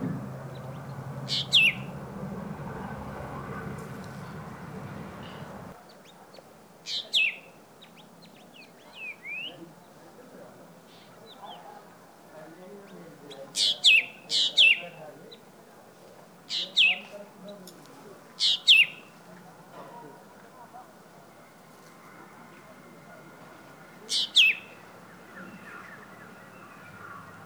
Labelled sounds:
Black Drongo (Dicrurus macrocercus)
- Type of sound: call